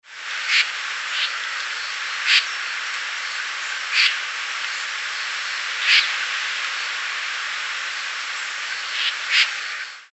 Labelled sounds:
Black-crowned Tityra (Tityra inquisitor)
- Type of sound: call
- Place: San Pedro Mi, Itapua, Paraguay
- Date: 2001-10-07